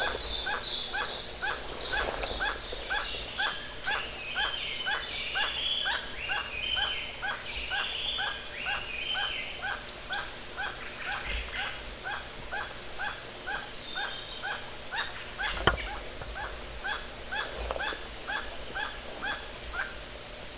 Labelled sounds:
Blue-throated Toucanet (Aulacorhynchus caeruleogularis)
- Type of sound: song?
- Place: Bajo Gloria, Genesis II Natural Area, Costa Rica
- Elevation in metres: 2300
- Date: 1992-03-25